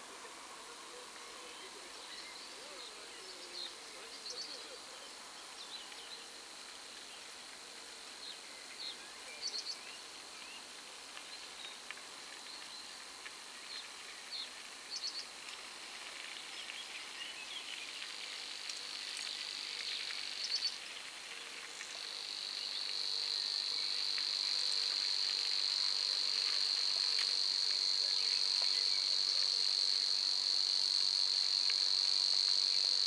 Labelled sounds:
Savi's Warbler (Locustella luscinioides)